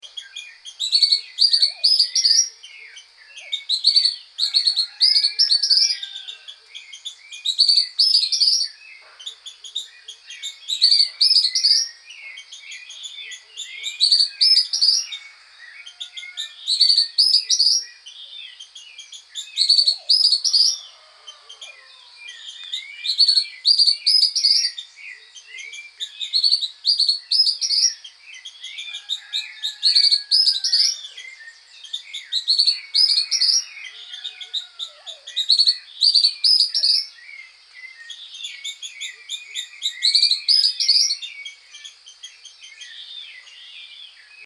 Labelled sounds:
Tropical Kingbird (Tyrannus melancholicus)
- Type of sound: dawn song
- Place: Puntarenas, Costa Rica
- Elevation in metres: 1400
- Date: 2013-05-29 04:50